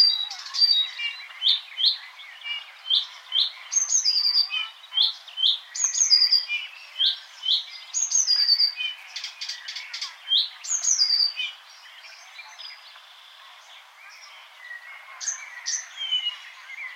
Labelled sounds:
Blyth's Reed Warbler (Acrocephalus dumetorum)
- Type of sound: song